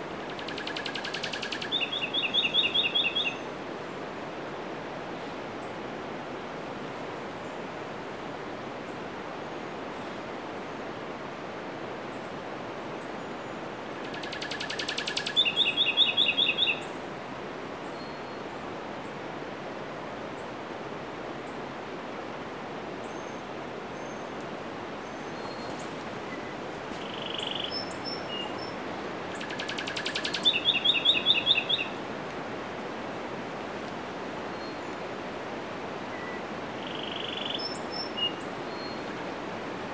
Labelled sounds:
Sepia-brown Wren (Cinnycerthia olivascens)
- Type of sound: song